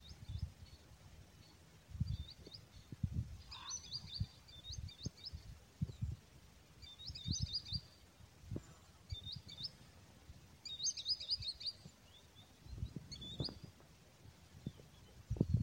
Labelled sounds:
Green Sandpiper (Tringa ochropus)
- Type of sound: flight call
- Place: Bilje, Općina Bilje, Osječko-baranjska županija, Croatia
- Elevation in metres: 80
- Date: 2020-10-20 10:30